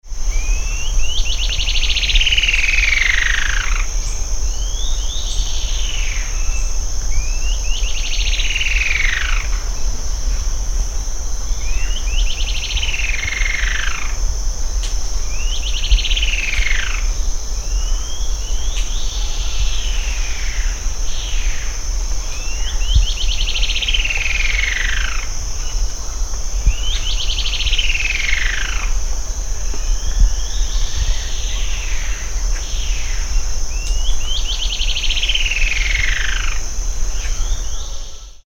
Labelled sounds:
Bluish-slate Antshrike (Thamnomanes schistogynus)
- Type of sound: song
- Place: Pantiacolla Lodge, Manu, Madre de Dios, Peru
- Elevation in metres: 450
- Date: 2009-06-02 12:45